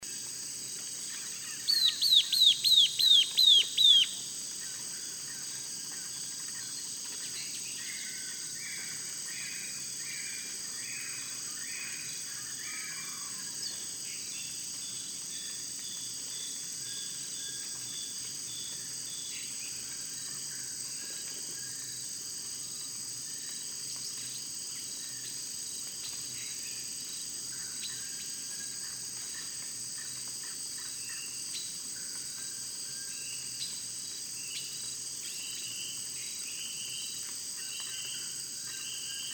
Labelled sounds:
Dusky-capped Woodcreeper (Lepidocolaptes fuscicapillus)
- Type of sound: Song
- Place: Borba, Amazonas, Brazil
- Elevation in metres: 30
- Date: 2004-08-15 17:21
- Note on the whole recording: Same bird as in XC91466, after playback. Foraging high in an isolated dead emergent